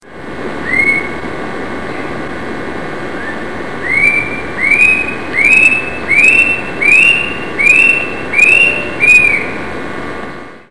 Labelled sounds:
Grey-hooded Attila (Attila rufus)
- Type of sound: song
- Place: Estação Ecológica Juréia-Itatins, Peruíbe, São Paulo -SP, Brazil
- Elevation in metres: 10